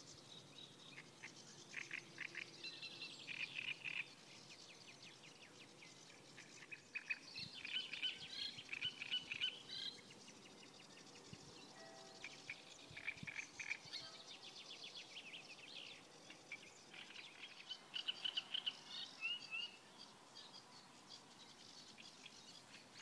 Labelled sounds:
Great Reed Warbler (Acrocephalus arundinaceus)
- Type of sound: song